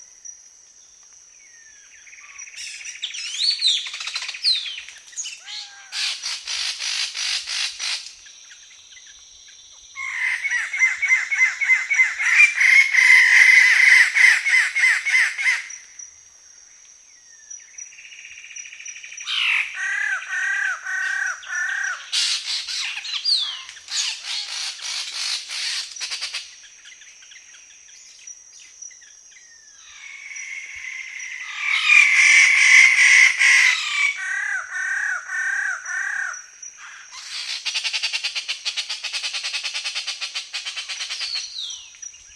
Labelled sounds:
Standardwing (Semioptera wallacii)